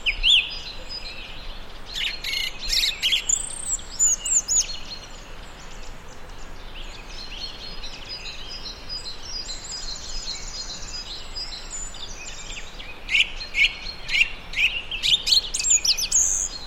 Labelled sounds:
Song Thrush (Turdus philomelos)
- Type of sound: song